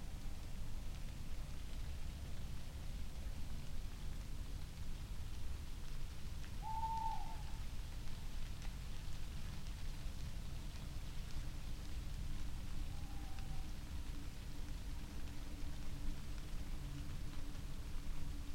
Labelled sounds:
Tawny Owl (Strix aluco)
- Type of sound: call